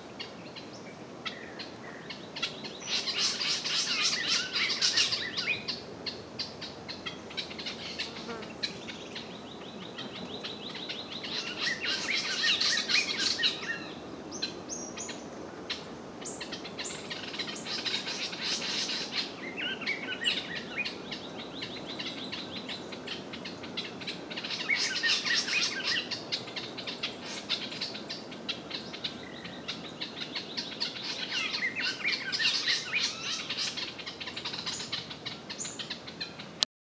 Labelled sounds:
Red-throated Ant Tanager (Habia fuscicauda)